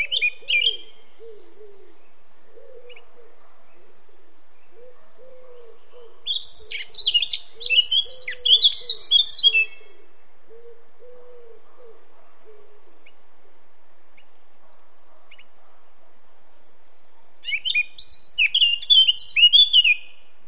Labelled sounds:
Eurasian Blackcap (Sylvia atricapilla)
- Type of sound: song